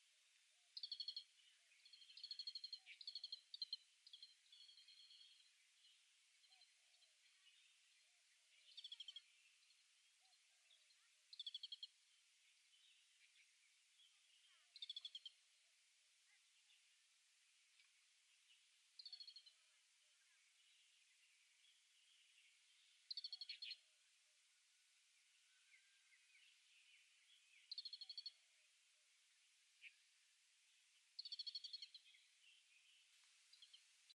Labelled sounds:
Grey-capped Greenfinch (Chloris sinica)
- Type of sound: song